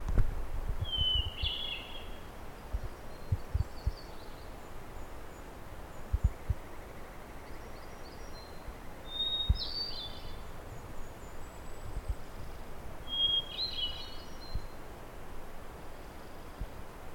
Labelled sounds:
Hermit Thrush (Catharus guttatus)
- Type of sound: song
- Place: Brown's Ravine, Butte County, California, United States
- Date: 2010-06-10 08:23
- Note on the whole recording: Habitat: Mixed conifer fir dominated forest